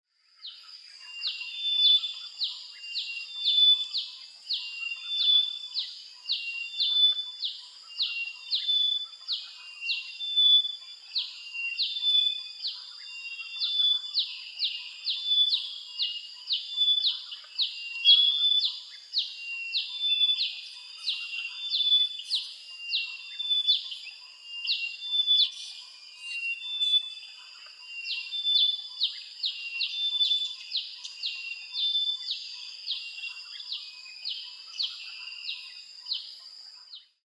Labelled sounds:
Black-faced Rufous Warbler (Bathmocercus rufus)
- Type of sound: song
- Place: The Neck, Bwindi NP, Kinkiizi, Kanungu, Western Region, Uganda
- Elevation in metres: 1500
- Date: 2015-02-28 15:26